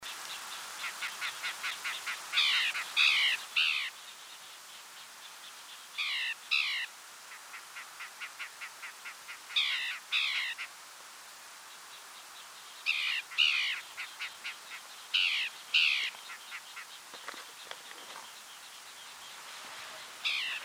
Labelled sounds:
Grass Wren (Cistothorus platensis)
- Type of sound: call
- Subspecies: tolimae
- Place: El Bosque, Reserva Zona Alta Rio Quindio, Quindio, Colombia
- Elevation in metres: 3400
- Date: 1998-11-20 11:38